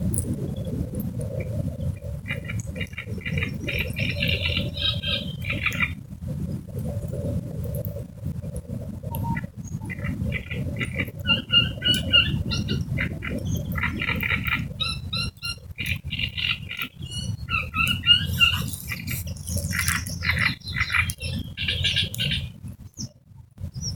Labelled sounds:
Great Reed Warbler (Acrocephalus arundinaceus)
- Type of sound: song
- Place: Kristianstad, Kristianstad Municipality, Skåne County, Sweden
- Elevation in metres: 0
- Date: 2022-05-07 14:53